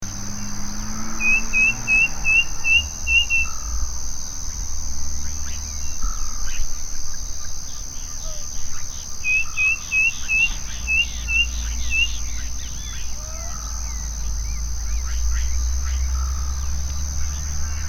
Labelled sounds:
Striped Cuckoo (Tapera naevia)
- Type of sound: song
- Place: 'Snipe Spot', Cachoeiras de Macacu, RJ, Brazil
- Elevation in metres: 30
- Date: 2014-09-22 17:47